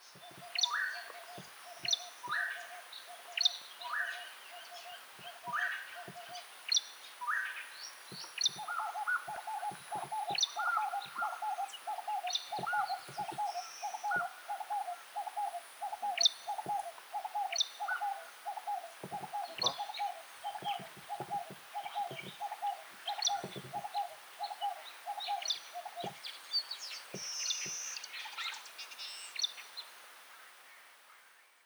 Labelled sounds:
Singing Cisticola (Cisticola cantans)
- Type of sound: song
- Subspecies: swanzii
- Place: Sandicoly (palmeraie), Fatick, Senegal
- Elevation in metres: 5
- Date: 2017-06-18 09:00